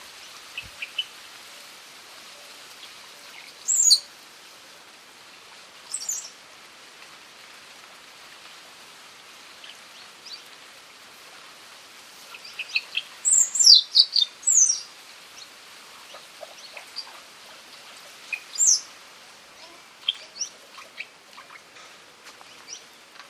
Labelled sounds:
Shiny Cowbird (Molothrus bonariensis)
- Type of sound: song
- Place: Indiara, Goiás, Brazil
- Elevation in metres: 700
- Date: 2021-07-30 16:08